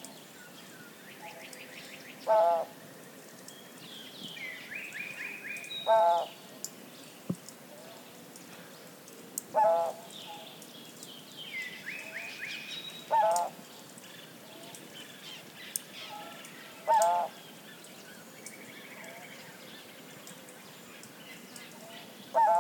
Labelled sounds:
Turquoise-browed Motmot (Eumomota superciliosa)
- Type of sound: song